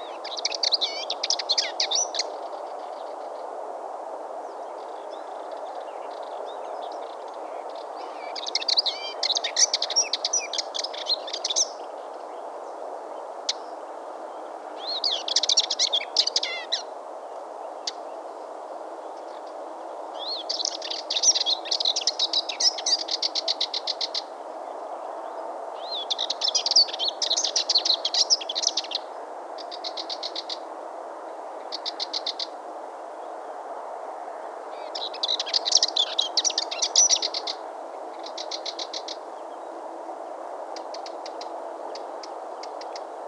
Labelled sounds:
Eastern Subalpine Warbler (Curruca cantillans)